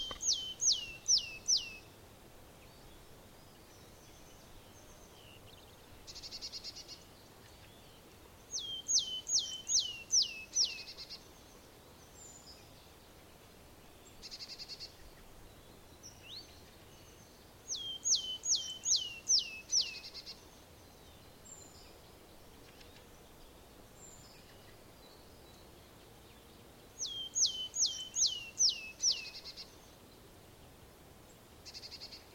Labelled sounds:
Willow Tit (Poecile montanus)
- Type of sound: song
- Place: Westhavelland (near Havelaue), Brandenburg, Germany
- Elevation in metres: 27
- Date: 2014-03-11 09:30
- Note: changing pitch level